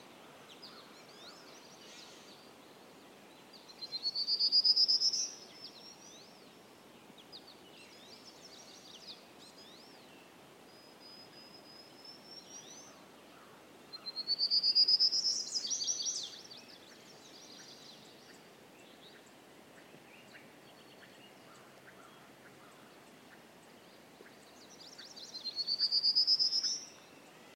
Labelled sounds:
Prairie Warbler (Setophaga discolor)
- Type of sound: song